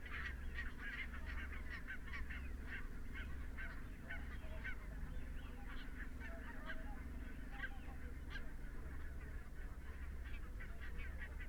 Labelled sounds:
Barnacle Goose (Branta leucopsis)